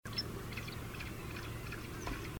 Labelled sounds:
Indian Cormorant (Phalacrocorax fuscicollis)
- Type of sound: baby bird
- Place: saldi pond, India
- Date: 2012-01-11